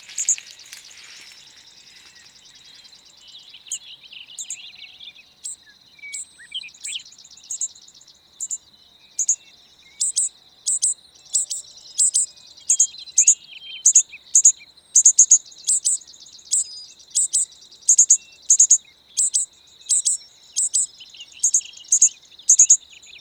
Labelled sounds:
Worthen's Sparrow (Spizella wortheni)
- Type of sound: dawn song